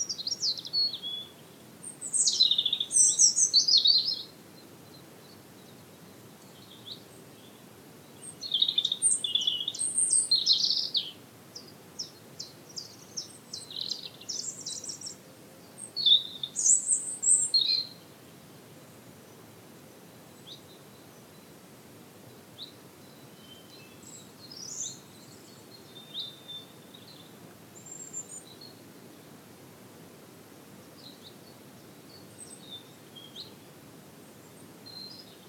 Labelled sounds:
European Robin (Erithacus rubecula)